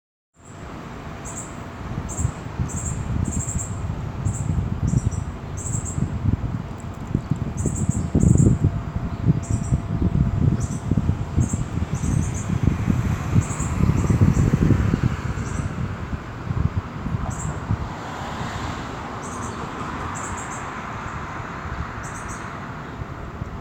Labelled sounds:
Northern Cardinal (Cardinalis cardinalis)
- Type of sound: call
- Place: Chicago, Cook County, Illinois, United States
- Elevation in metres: 180
- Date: 2017-09-14 12:30
- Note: 4 cardinals were moving between trees and grass underneath the trees and calling to each other rapidly as they did. They also seemed to search near a parked car by the curb for a few moments. They also perched briefly on a nearby fence while moving between the trees and ground. At least one of these cardinals found food or a bit of material, and flew into a tree with it. The other cardinals went back to the trees soon after. They were calling the entire time. There was traffic nearby, which got picked up in my recording